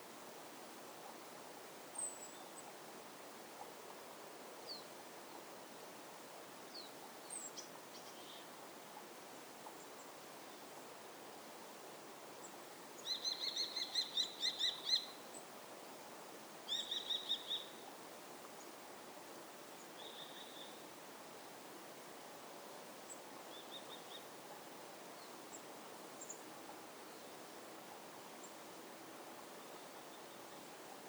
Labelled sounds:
Common Kestrel (Falco tinnunculus)
- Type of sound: call